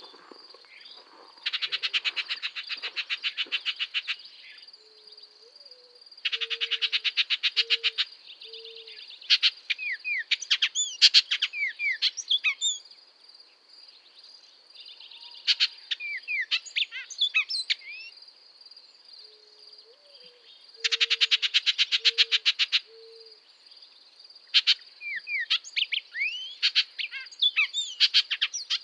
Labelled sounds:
Bullock's Oriole (Icterus bullockii)